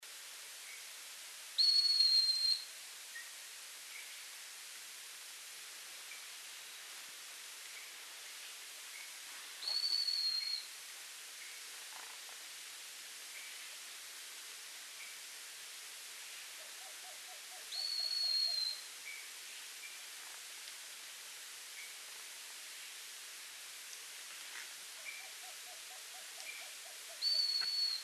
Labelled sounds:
Patagonian Tyrant (Colorhamphus parvirostris)
- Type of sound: call
- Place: Parque Nacional La Campana, sector Granizo, Olmué, Quillota, Valparaíso, Chile
- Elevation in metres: 520
- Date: 2022-07-09 11:20
- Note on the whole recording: DCB 845-8